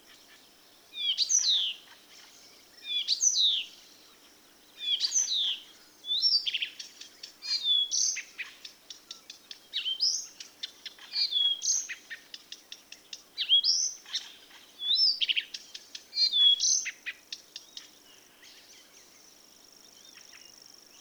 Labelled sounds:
Blyth's Reed Warbler (Acrocephalus dumetorum)